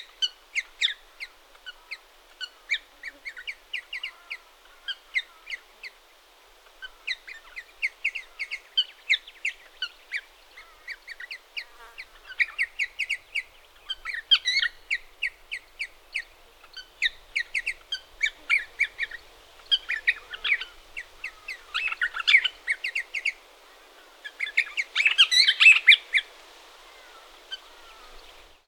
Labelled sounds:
Australian Ringneck (Barnardius zonarius)
- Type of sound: call